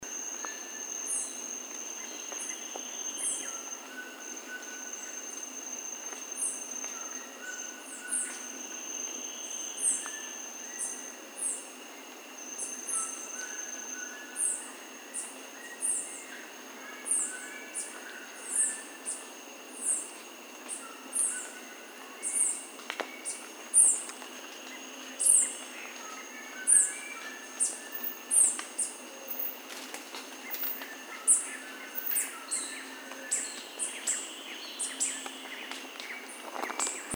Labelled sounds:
Purple Honeycreeper (Cyanerpes caeruleus)
- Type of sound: call
- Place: Brownsberg, Suriname
- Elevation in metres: 450
- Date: 2011-03-17 08:25
- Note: Natural calls from a small group up in a fruiting tree in midstory